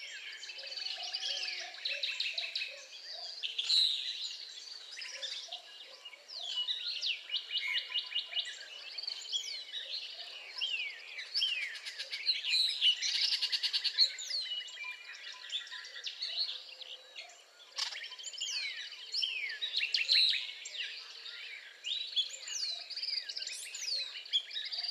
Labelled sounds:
Streak-backed Oriole (Icterus pustulatus)